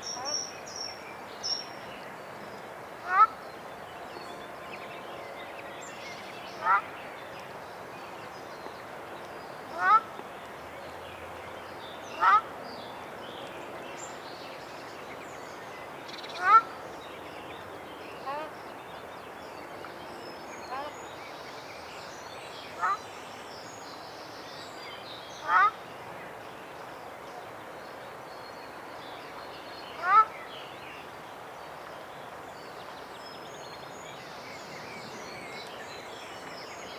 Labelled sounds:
Ruddy Shelduck (Tadorna ferruginea)
- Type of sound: alarm call